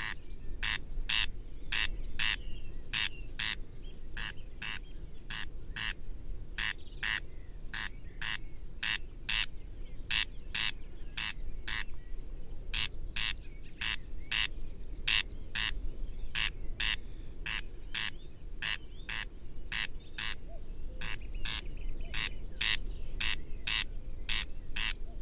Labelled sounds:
Corn Crake (Crex crex)
- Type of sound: song